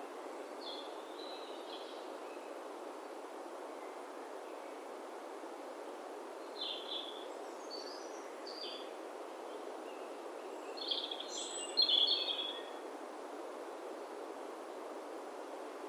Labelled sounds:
European Robin (Erithacus rubecula)
- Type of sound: song